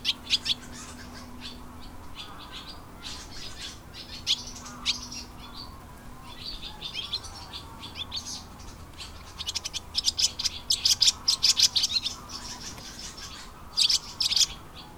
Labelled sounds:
Barn Swallow (Hirundo rustica)